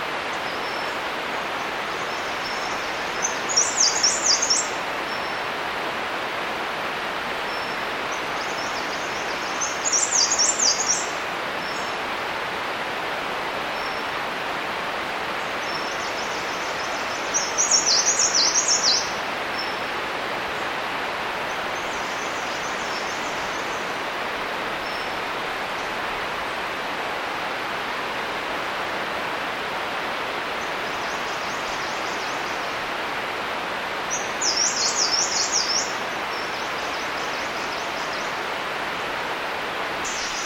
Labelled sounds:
Blyth's Leaf Warbler (Phylloscopus reguloides)
- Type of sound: song
- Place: Lulang, Xizang, China
- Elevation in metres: 2900
- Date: 2014-07-15 10:30